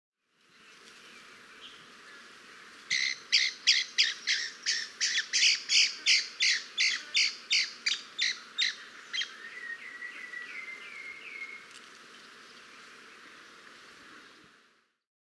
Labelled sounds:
Sclater's Tyrannulet (Phyllomyias sclateri)
- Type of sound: call
- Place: Calilegua NP, Jujuy, Argentina
- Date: 2013-10-20 16:00